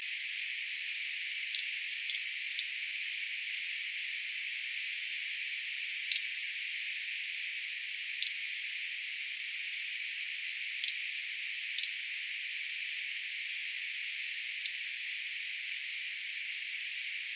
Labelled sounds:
Black Metaltail (Metallura phoebe)
- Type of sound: call
- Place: Llanganuco lake area, Ancash, Peru
- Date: 2008-07-25 06:00
- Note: ID certainty 100%. (Archiv. tape 532 side A track 4 seq. A)